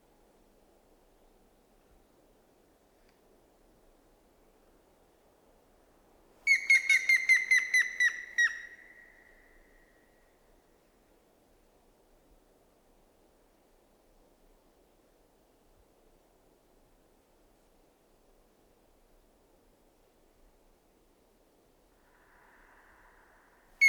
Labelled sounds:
Grey-headed Woodpecker (Picus canus)
- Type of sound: song